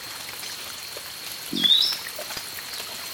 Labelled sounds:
Forest Elaenia (Myiopagis gaimardii)
- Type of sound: call
- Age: adult
- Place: Aparecida de Goiânia, Viveiro Madeira Real, Goiás, Brazil
- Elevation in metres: 750
- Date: 2022-03-05 6:55